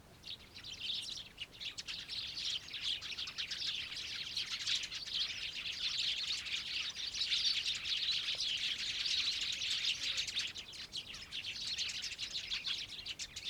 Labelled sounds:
Eurasian Tree Sparrow (Passer montanus)
- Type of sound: call, song
- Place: Gmina Osieczna (near Wojnowice), leszczyński, Wielkopolskie, Poland
- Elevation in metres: 70
- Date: 2020-09-30 17:50
- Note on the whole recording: Comments: Flock of at least 30 tree sparrows in the bushes. Recorder left in the bushes. ZOOM H1n